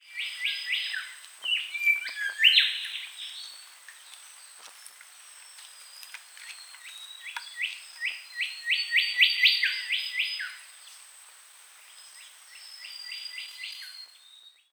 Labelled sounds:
Mangrove Whistler (Pachycephala cinerea)
- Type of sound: subsong
- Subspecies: cinerea
- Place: Kuala Selangor Nature Park (near Kuala Selangor), Selangor, Malaysia
- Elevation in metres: 10
- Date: 2019-12-26 10:30